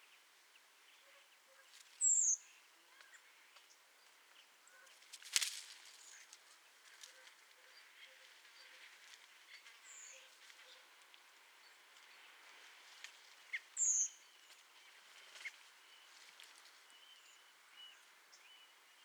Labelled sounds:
Redwing (Turdus iliacus)
- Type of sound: flight call
- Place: Armorique Natural Regional Park (near Ouessant), Finistère, Bretagne, France
- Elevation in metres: 30
- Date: 2018-10-29 09:00